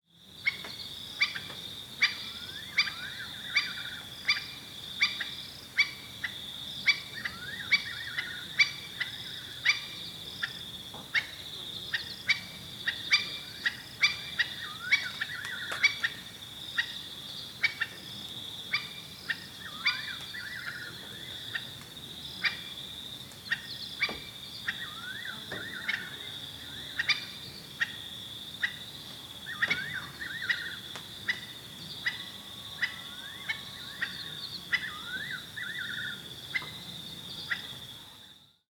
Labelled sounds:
African Wattled Lapwing (Vanellus senegallus)
- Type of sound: call
- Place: Manyeleti Game Reserve, South Africa
- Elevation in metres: 360
- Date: 2023-08-30 21:30